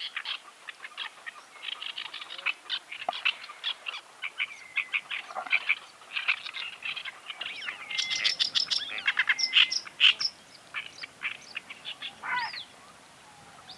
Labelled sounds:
Oriental Reed Warbler (Acrocephalus orientalis)
- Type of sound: song